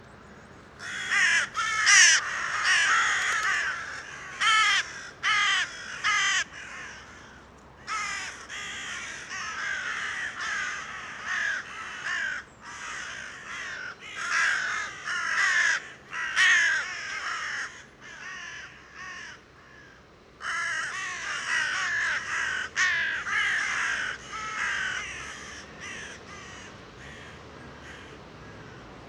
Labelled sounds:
Carrion Crow (Corvus corone)
- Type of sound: alarm call, flight call
- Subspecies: corone
- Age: adult
- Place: Jardin des Plantes (near Paris), Arrondissement de Paris, Île-de-France, France
- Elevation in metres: 30
- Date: 2020-01-05 11:00
- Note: Roost alarm: roost response to the recordists's producing the parabola. Background: road traffic Equipment: Dodotronic HiSound -Stéréo (AOM5024L) parabola + Olympus LS-12 Edits: none